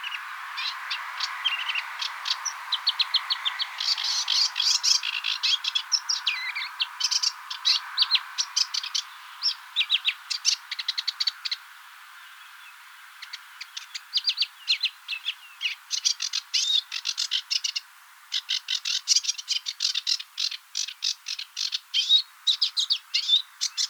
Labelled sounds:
Eastern Olivaceous Warbler (Iduna pallida)
- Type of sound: song